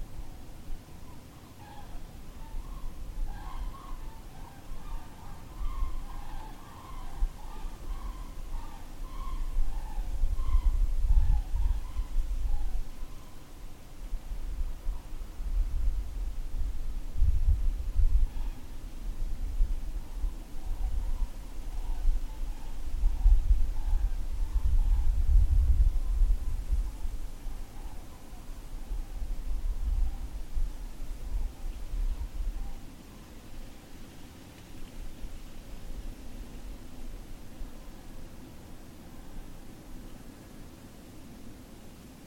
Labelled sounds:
Common Crane (Grus grus)
- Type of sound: nocturnal flight call